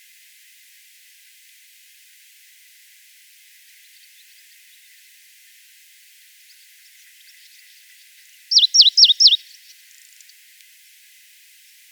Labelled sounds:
Dusky Warbler (Phylloscopus fuscatus)
- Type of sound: song